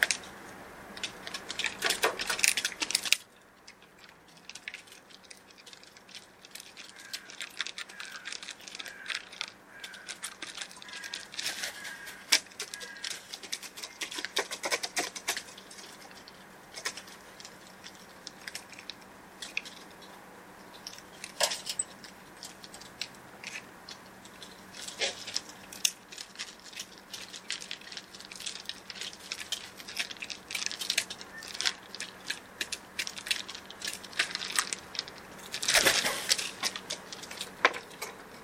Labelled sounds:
Hooded Crow (Corvus cornix)